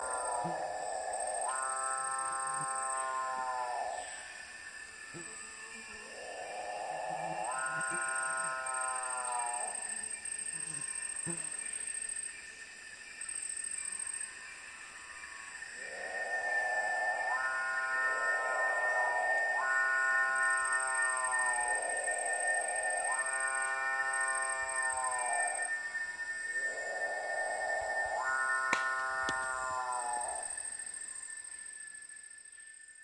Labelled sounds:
Capuchinbird (Perissocephalus tricolor)
- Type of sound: song
- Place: Saül, French Guiana
- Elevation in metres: 220
- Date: 2017-08-25 16:00
- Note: Chorus. Sentier Grand Boeuf Mort